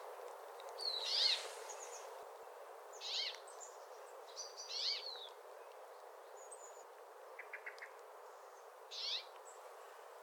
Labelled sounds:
Brambling (Fringilla montifringilla)
- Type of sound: call
- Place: Westbroek, De Bilt, Utrecht, Netherlands
- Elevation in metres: 0
- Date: 2021-12-09 15:14